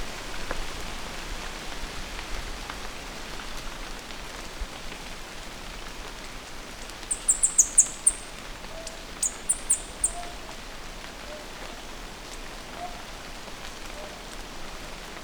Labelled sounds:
Spectacled Tetraka (Xanthomixis zosterops)
- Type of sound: call